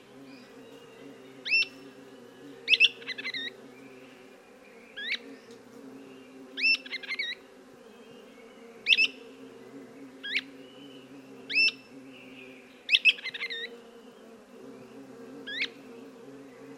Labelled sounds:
Nutting's Flycatcher (Myiarchus nuttingi)
- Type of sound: dawn song